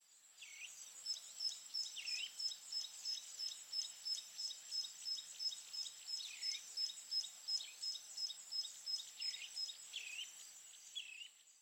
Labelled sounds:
Tawny-flanked Prinia (Prinia subflava)
- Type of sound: song
- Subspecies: subflava
- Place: Lac Rose, Rufisque, Senegal
- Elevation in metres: 2
- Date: 2015-08-09 08:00
- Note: Juv. Greater Honeyguide begging nearby